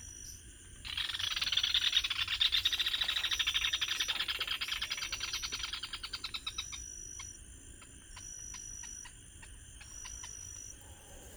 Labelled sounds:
White-bellied Spinetail (Mazaria propinqua)
- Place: Manaus, State of Amazonas, Brazil
- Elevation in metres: 10
- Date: 2020-12-30 06:30